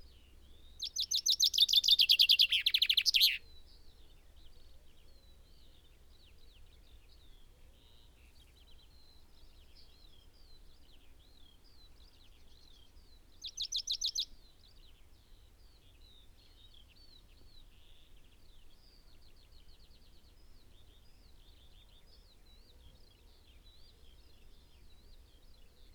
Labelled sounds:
Common Chaffinch (Fringilla coelebs)
- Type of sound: song